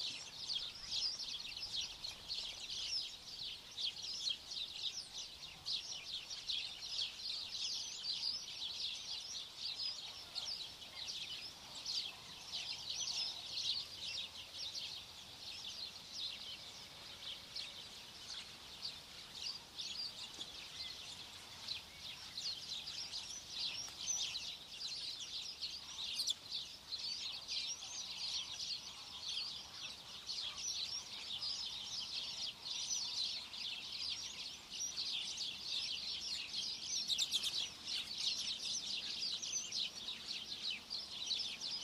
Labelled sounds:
Spanish Sparrow (Passer hispaniolensis)